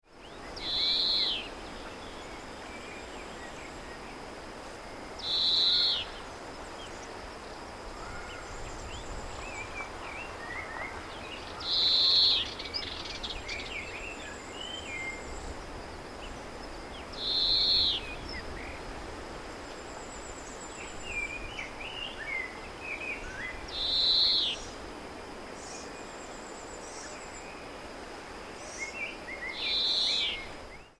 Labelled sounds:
European Greenfinch (Chloris chloris)
- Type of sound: call, song
- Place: Enseada de Espiñeiro, Arousa, Pontevedra, Galicia, Spain
- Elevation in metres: 0
- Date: 2021-05-16 19:00